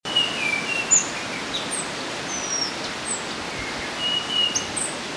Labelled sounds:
Orange Ground Thrush (Geokichla gurneyi)
- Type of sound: song
- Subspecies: gurneyi
- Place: Amahlathi Local Municipality (near Stutterheim), Amatole, Eastern Cape, South Africa
- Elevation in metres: 950
- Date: 2015-06-28 10:00
- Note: Song given from canopy of indigenous forest in response to playback. The habitat was a steep incised valley near a small waterfall. Weather incredibly windy on the day